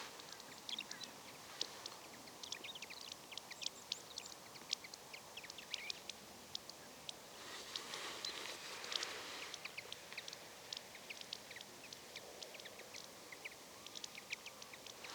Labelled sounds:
Corn Bunting (Emberiza calandra)
- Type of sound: call, flight call
- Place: Mas Chauvet / ISTRES, France
- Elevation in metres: 30
- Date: 2021-11-21 10:00